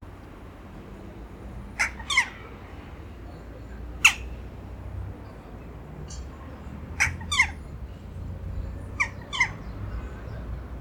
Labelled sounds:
Western Jackdaw (Coloeus monedula)
- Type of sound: call
- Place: Târgu Mureș, Municipiul Târgu - Mureș, Județul Mureș, Romania
- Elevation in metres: 300
- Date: 2022-05-05 16:33